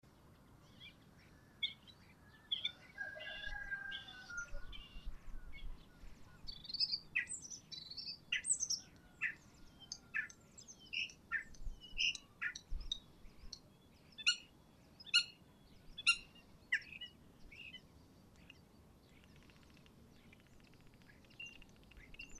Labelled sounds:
Common Starling (Sturnus vulgaris)
- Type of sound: song
- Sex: male
- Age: adult
- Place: Sin'yaly, Cheboksarskiy Rayon, Chuvashia, Russian Federation
- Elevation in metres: 140
- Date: 2020-03-28 09:30